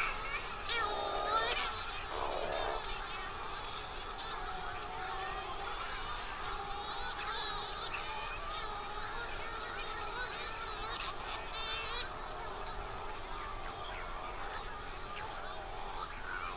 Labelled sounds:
Scopoli's Shearwater (Calonectris diomedea)
- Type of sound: song